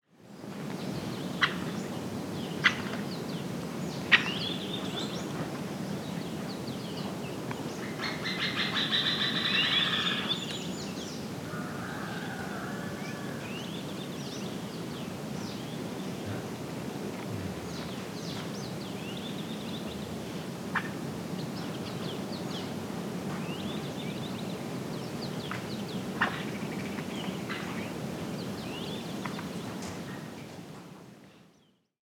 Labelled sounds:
Darjeeling Woodpecker (Dendrocopos darjellensis)
- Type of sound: call, song
- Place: Langtang National Park (near Sing Gompa), Rasuwa, Bagmati Province, Nepal
- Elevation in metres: 3500
- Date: 2023-03-07 08:00